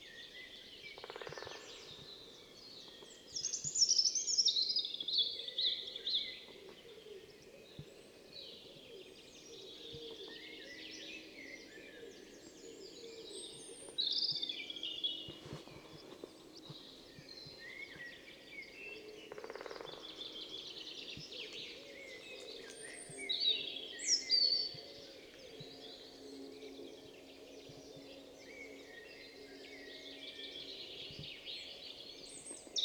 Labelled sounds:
Great Spotted Woodpecker (Dendrocopos major)
- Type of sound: drumming
- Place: Bellefontaine, Jura, Bourgogne-Franche-Comté, France
- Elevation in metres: 1300
- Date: 2021-04-19 06:30